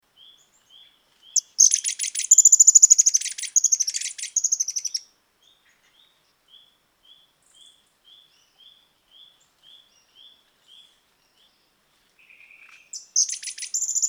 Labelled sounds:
Roraiman Flycatcher (Myiophobus roraimae)
- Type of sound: call, song
- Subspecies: rufipennis
- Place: Tepui Trail, Cabañas Yankuam, Zamora-Chinchipe, Ecuador
- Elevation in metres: 1500
- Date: 2013-01-30 10:00
- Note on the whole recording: calls/song in response to playback from one of a trio of birds, with calls from some of the others occasionally audible in the background. These birds were moving through the subcanopy of fairly tall forest on a steep slope in an area mostly made up of stunted forest on sandy soil. In response to playback one bird would fly in, and then the others would join it, at which point one of them (not sure which) would start vocalizing